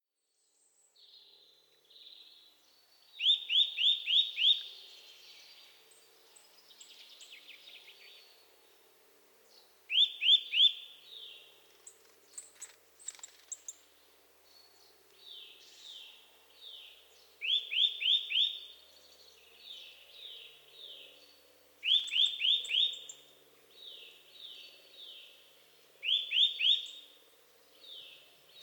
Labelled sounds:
Eurasian Nuthatch (Sitta europaea)
- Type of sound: song
- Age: adult
- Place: Chêne des Hindrés, Paimpont, France
- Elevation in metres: 140
- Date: 2023-03-27 11:35